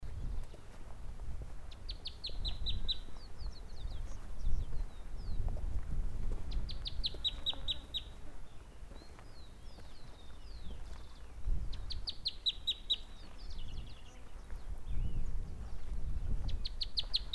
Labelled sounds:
Chaco Earthcreeper (Tarphonomus certhioides)
- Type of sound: song
- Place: Reserva Pedro Luro, Toay, La Pampa, Argentina
- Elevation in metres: 70
- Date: 2011-11-13